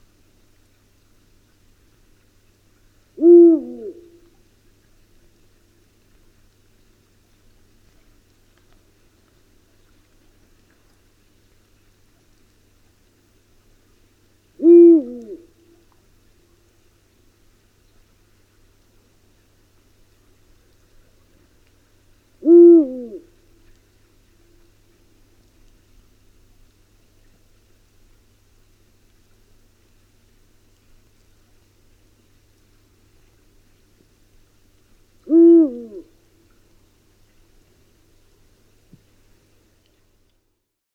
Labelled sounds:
Eurasian Eagle-Owl (Bubo bubo)
- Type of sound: song